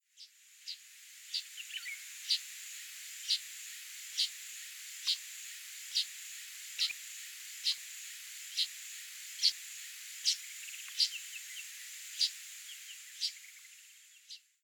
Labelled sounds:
Southern Masked Weaver (Ploceus velatus)
- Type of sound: aberrant, call
- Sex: female
- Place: City of Matlosana, Southern DC, North West, South Africa
- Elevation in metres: 1300
- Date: 2020-02-02 15:00
- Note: Bird calling from thick riverine foliage